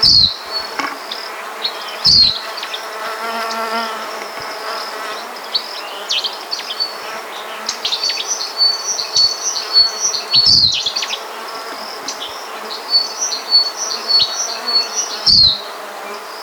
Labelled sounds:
Forest Wagtail (Dendronanthus indicus)